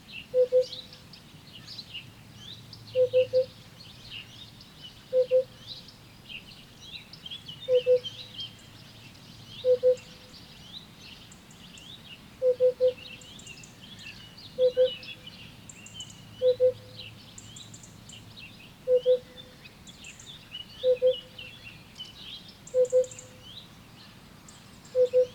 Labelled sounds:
Eurasian Hoopoe (Upupa epops)
- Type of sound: song